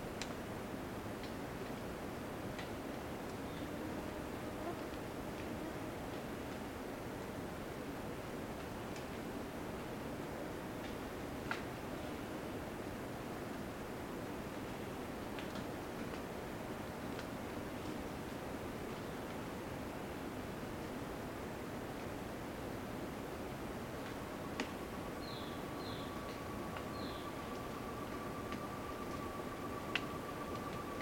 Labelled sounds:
Schwartz's Antthrush (Chamaeza turdina)
- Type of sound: song